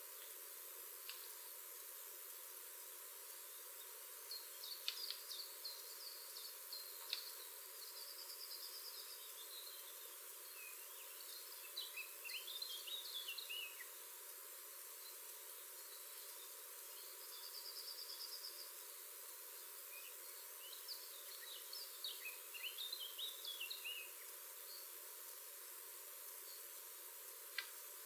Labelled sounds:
Eurasian Blackcap (Sylvia atricapilla)
- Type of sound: song